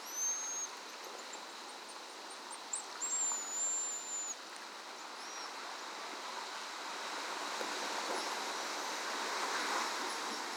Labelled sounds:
Pigeon Guillemot (Cepphus columba)